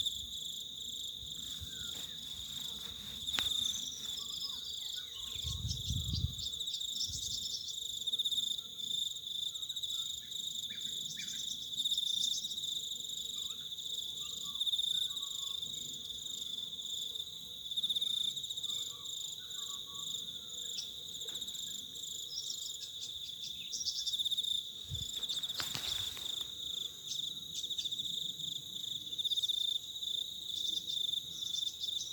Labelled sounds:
Tawny Grassbird (Cincloramphus timoriensis)
- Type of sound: song